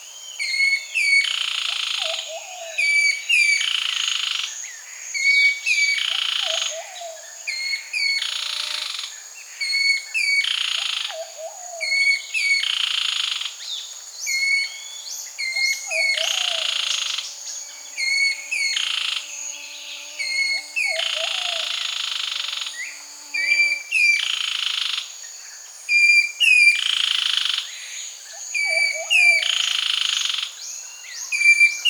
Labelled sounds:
Eastern Woodhaunter (Automolus subulatus)
- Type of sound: song
- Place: Parque Nacional Yasuní, Orellana, Ecuador
- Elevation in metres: 240
- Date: 2019-07-05 07:30